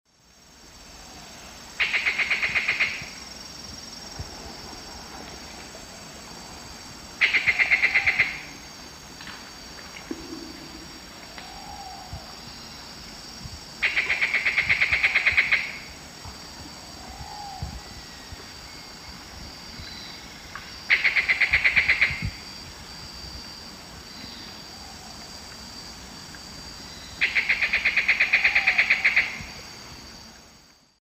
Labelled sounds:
Ringed Kingfisher (Megaceryle torquata)
- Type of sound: call, calls
- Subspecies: torquata
- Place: Orellana: 'Yuturi Lodge', s-bank Río Napo, Ecuador
- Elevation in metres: 220
- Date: 1995-06-03